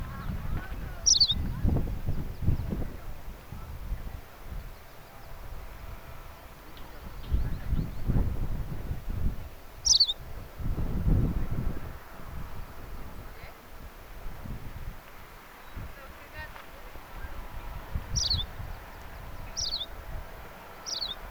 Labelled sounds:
Berthelot's Pipit (Anthus berthelotii)
- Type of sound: call
- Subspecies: berthelotii
- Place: Canical, Madeira, Portugal
- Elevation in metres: 40
- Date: 2022-02-14 12:40
- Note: Bird first perched on a rock, then flying away. No edits